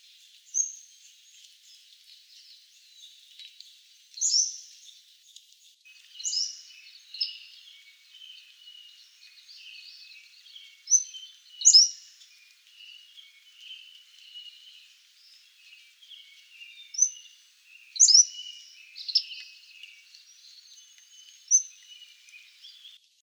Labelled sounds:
Pacific-slope Flycatcher (Empidonax difficilis)